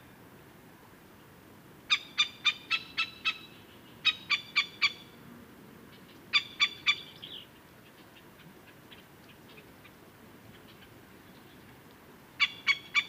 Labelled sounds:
Golden-fronted Woodpecker (Melanerpes aurifrons)
- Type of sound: call